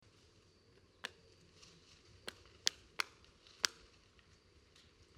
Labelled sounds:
European Nightjar (Caprimulgus europaeus)
- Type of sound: wings
- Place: Gmina Stary Brus (near Kołacze), włodawski, lubelskie, Poland
- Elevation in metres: 160
- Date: 2020-06-06 22:00